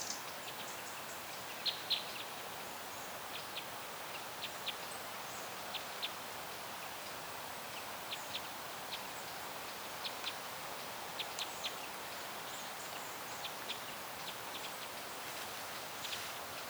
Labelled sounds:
Red Crossbill (Loxia curvirostra)